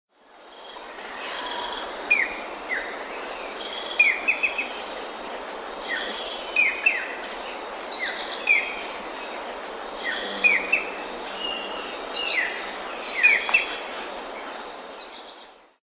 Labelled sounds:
Dusky Antbird (Cercomacroides tyrannina)
- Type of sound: call
- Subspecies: tyrannina
- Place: Esmeraldas: Charco Vicente, Río San Miguel, near Cotacachi-Cayapas Ecological Reserve, Ecuador
- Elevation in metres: 70